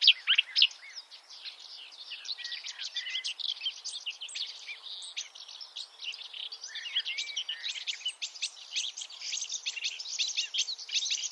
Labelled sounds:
Marsh Warbler (Acrocephalus palustris)
- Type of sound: song